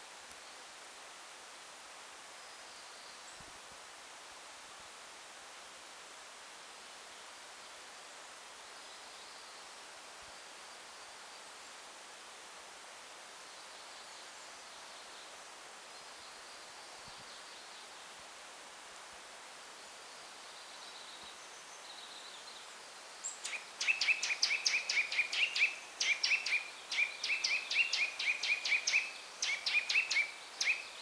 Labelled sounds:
Eurasian Nuthatch (Sitta europaea)